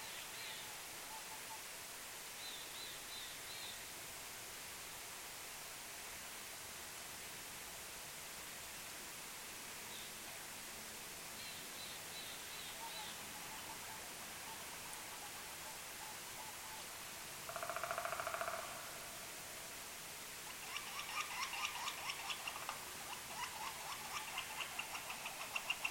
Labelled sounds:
Eurasian Three-toed Woodpecker (Picoides tridactylus)
- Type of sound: song